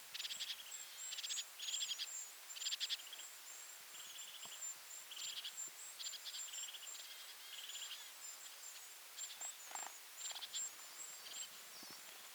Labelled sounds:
European Crested Tit (Lophophanes cristatus)
- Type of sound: call, song
- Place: Bellefontaine, Jura, Bourgogne-Franche-Comté, France
- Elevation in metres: 1200
- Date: 2021-01-01 08:00